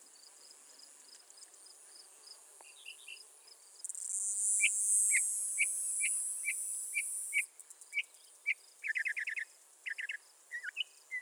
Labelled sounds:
Northern Mockingbird (Mimus polyglottos)
- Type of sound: song